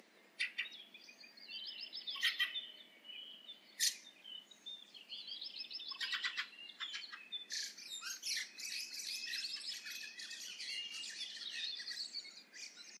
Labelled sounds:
Fieldfare (Turdus pilaris)
- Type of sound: call, song
- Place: Oder-Spree (near Storkow (Mark)), Brandenburg, Germany
- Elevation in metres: 40
- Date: 2023-06-12 03:56